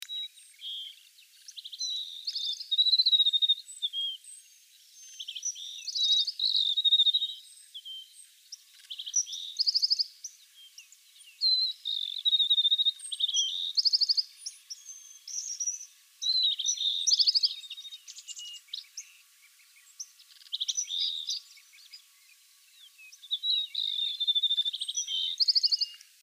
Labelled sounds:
Cassin's Sparrow (Peucaea cassinii)
- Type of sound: dawn song
- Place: Whitewater Draw WA, near McNeal, Cochise Co, Arizona, United States
- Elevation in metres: 1200
- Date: 2020-03-23 05:53